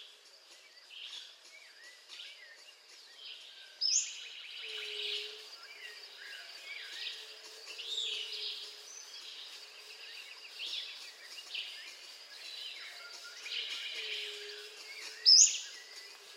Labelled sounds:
Pacific-slope Flycatcher (Empidonax difficilis)
- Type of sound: call